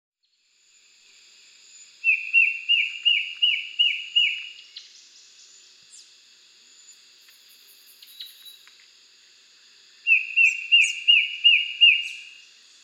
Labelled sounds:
Black-headed Antbird (Percnostola rufifrons)
- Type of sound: song
- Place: Brownsberg, Brokopondo, Suriname
- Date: 2014-03-17 17:00